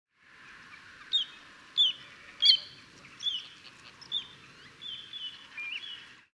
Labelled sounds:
Little Ringed Plover (Charadrius dubius)
- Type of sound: call
- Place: Nummer Een, Zeeland, Netherlands
- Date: 2011-08-02